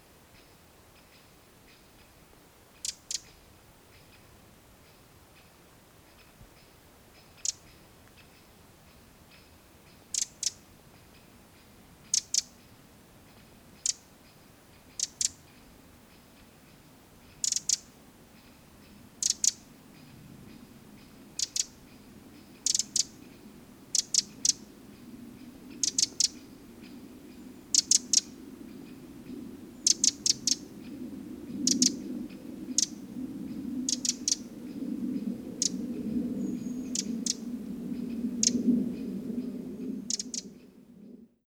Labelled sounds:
Eurasian Wren (Troglodytes troglodytes)
- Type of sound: alarm call